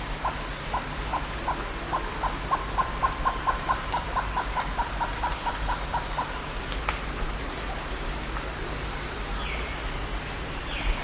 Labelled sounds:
Sri Lanka Grey Hornbill (Ocyceros gingalensis)
- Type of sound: song